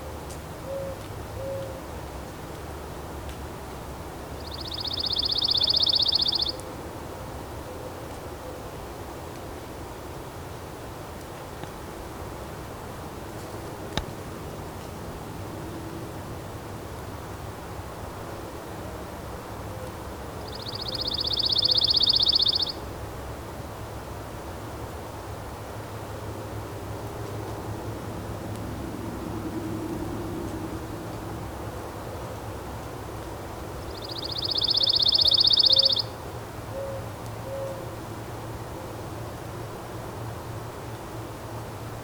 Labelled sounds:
Pine Warbler (Setophaga pinus)
- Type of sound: song